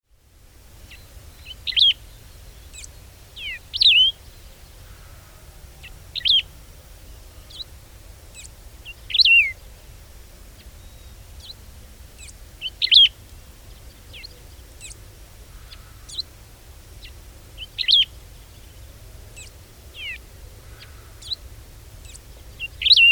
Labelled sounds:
Wedge-tailed Grass Finch (Emberizoides herbicola)
- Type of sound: song
- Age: adult
- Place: Queimados, Rio de Janeiro, Brazil
- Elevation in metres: 60
- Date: 2020-08-27 08:08